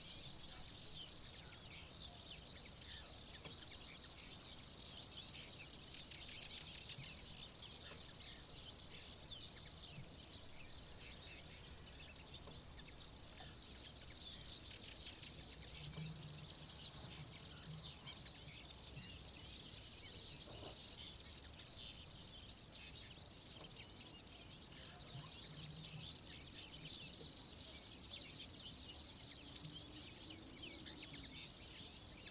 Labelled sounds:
European Serin (Serinus serinus)
- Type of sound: call